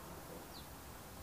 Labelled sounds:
Ortolan Bunting (Emberiza hortulana)
- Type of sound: nocturnal flight call
- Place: IJsselstein, IJsselstein, Utrecht, Netherlands
- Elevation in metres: 0
- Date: 2020-08-22 00:43